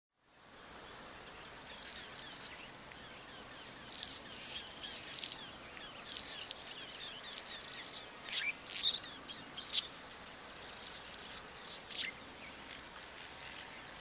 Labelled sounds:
Anna's Hummingbird (Calypte anna)
- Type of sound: song
- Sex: male
- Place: Hunter Canyon, Cochise County, Arizona, United States
- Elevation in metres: 1600
- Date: 2019-07-29 05:48